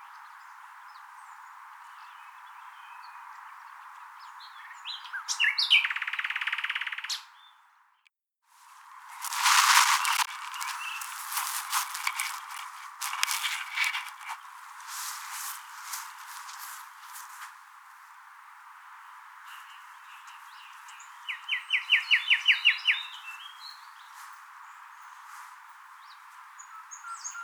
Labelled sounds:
Common Nightingale (Luscinia megarhynchos)
- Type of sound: song